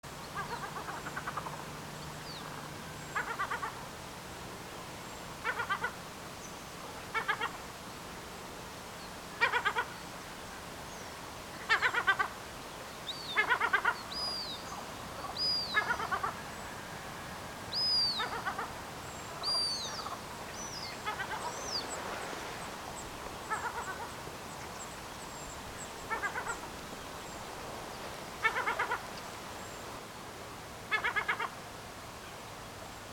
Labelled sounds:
Caspian Gull (Larus cachinnans)
- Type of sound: flight call
- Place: Kozlovskiy rayon, Chuvashia, Russian Federation
- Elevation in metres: 50
- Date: 2015-07-18 08:00